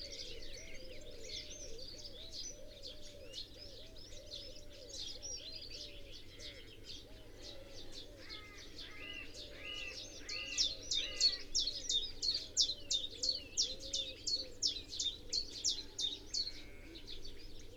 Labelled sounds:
Common Chiffchaff (Phylloscopus collybita)
- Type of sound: song